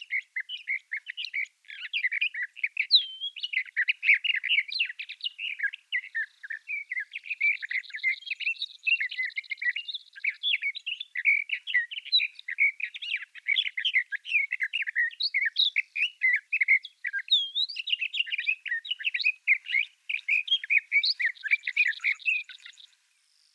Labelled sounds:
Sage Thrasher (Oreoscoptes montanus)
- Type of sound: song